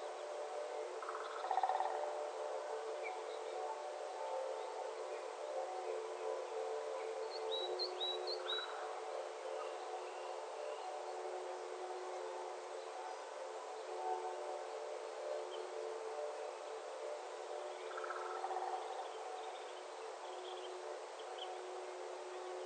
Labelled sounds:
Great Spotted Woodpecker (Dendrocopos major)